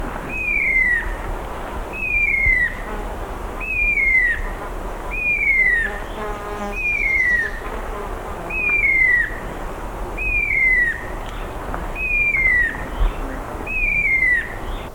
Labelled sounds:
Chestnut-sided Shrike-Vireo (Vireolanius melitophrys)
- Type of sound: song
- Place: La Cumbre, Oaxaca, Mexico
- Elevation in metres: 2800
- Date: 1995-02-27